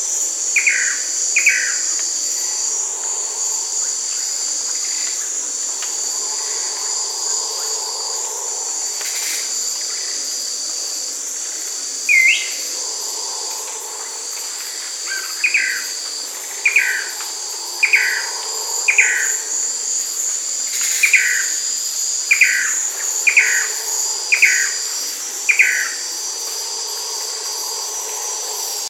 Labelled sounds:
Blue-backed Manakin (Chiroxiphia pareola)
- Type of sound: call